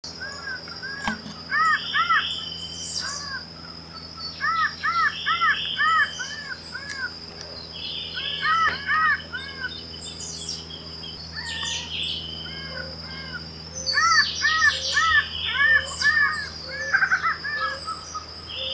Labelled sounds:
Planalto Slaty Antshrike (Thamnophilus pelzelni)
- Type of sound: song
- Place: Reserva do Setor Sítio de Recreio Caraíbas-Goiânia, Goiás, Brazil
- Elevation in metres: 750
- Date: 2018-12-05 7:09